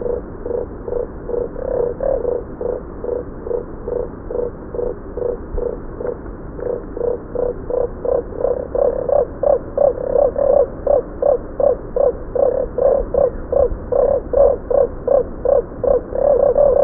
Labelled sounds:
Tanimbar Boobook (Ninox forbesi)
- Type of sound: song